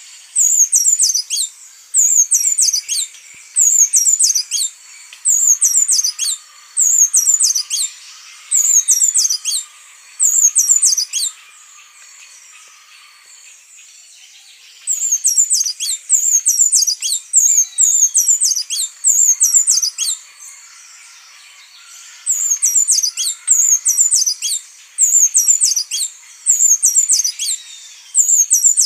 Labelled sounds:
Little Hermit (Phaethornis longuemareus)
- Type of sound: lekking